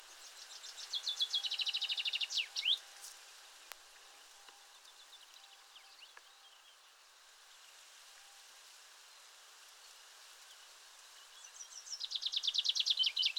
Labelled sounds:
Common Chaffinch (Fringilla coelebs)
- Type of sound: song
- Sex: male
- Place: la godeliniere, Saint-Mars-du-Désert, Loire-Atlantique, Pays de la Loire, France
- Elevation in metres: 20
- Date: 2022-04-28 12:34